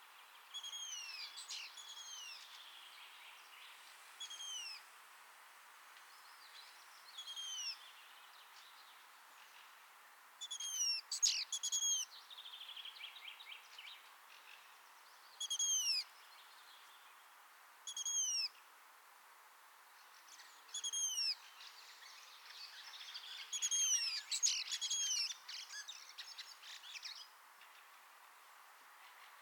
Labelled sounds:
Great Tit (Parus major)
- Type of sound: aberrant, song
- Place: Pilbo, Falun, Sweden
- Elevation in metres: 160
- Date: 2021-06-03 07:33
- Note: Star Wars-type song, the same as I recorded 2019 in XC552542 and in the same place